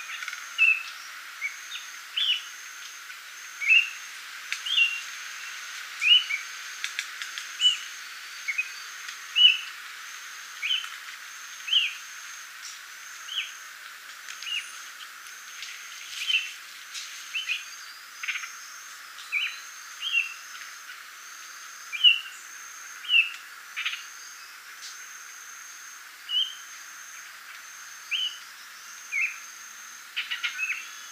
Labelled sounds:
Baltimore Oriole (Icterus galbula)